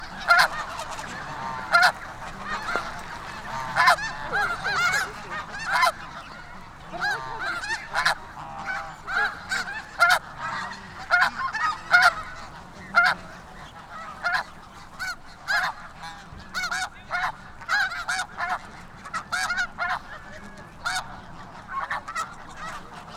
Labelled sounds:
Snow Goose (Anser caerulescens)
- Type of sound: call
- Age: adult
- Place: Terra Nova Regional Park, British Columbia, Canada
- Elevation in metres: 0
- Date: 2019-11-02 11:00
- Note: Mono with one Sennheiser. Volume normalized to -3 dB